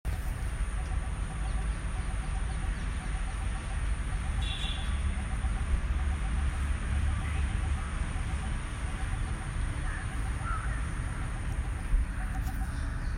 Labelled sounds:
Crimson-fronted Barbet (Psilopogon rubricapillus)
- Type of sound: song
- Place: Thimbirigasyaya (near Colombo), Colombo, Western Province, Sri Lanka
- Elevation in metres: 10
- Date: 2020-01-10 08:00
- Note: distant